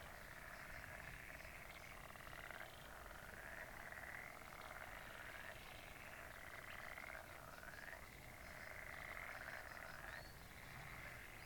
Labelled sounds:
Baillon's Crake (Zapornia pusilla)
- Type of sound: song